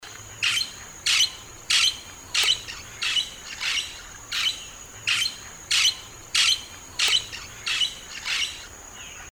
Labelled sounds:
Blue-headed Parrot (Pionus menstruus)
- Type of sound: flight call
- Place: Vereda Santa Rita, Piamonte, Cauca, Colombia
- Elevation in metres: 300
- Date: 2020-08-11 10:30